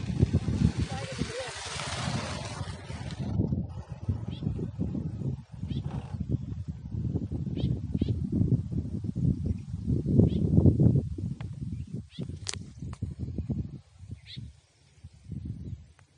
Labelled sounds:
Ashy Woodswallow (Artamus fuscus)